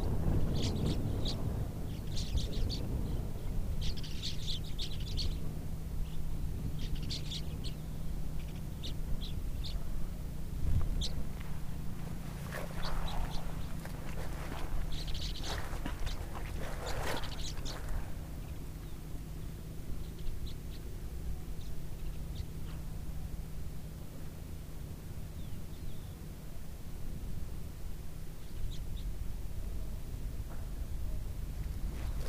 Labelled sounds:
Mountain Parakeet (Psilopsiagon aurifrons)
- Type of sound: song